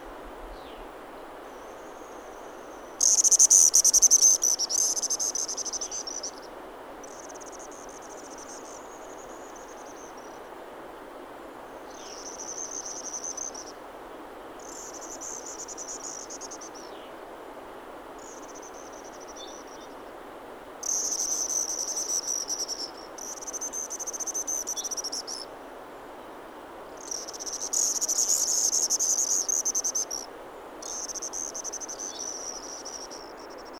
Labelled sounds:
Andean Swift (Aeronautes andecolus)
- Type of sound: call